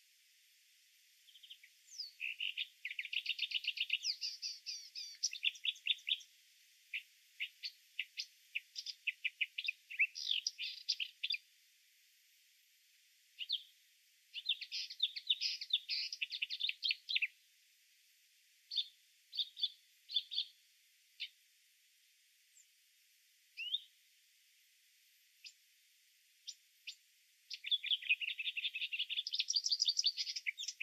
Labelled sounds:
Marsh Warbler (Acrocephalus palustris)
- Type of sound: song